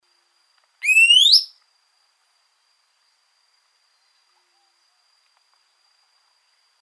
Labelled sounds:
Chestnut-capped Piha (Lipaugus weberi)
- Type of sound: song
- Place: RNA Arrierito Anioqueño, Colombia
- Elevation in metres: 1800
- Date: 2013-03-19